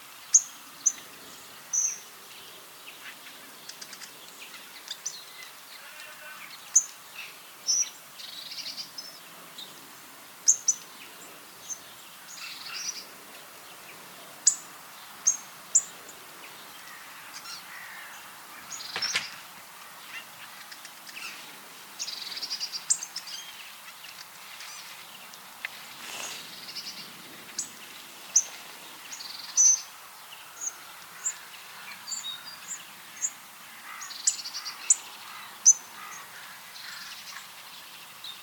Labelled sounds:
Hawfinch (Coccothraustes coccothraustes)
- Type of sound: call
- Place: Rodersdorf, Dorneck, Solothurn, Switzerland
- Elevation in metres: 360
- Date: 2019-02-08 13:00